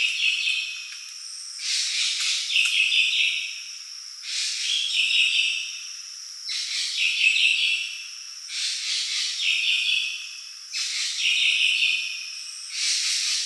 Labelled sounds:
Balicassiao (Dicrurus balicassius)